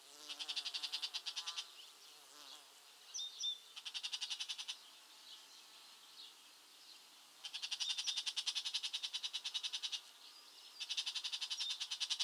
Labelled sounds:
Woodchat Shrike (Lanius senator)
- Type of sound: alarm call, call, rattle call
- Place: Aljarafe (near Aznalcázar), Sevilla, Andalucía, Spain
- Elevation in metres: 10
- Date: 2018-05-27 09:30